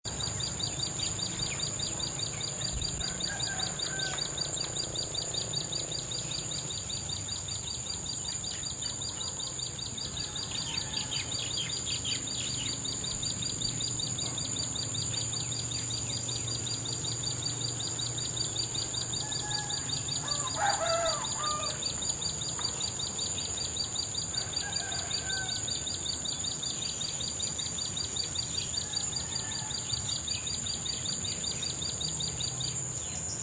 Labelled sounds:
Plain Prinia (Prinia inornata)
- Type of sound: call
- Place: Lampang, Mueang Lampang District, Lampang, Thailand
- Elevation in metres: 240
- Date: 2017-07-16 11:00